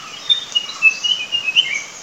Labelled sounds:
Flame-throated Bulbul (Rubigula gularis)
- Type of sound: call
- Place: Kakkadampoyil, Malappuram, Kerala, India
- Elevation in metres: 650
- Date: 2017-03-19 08:00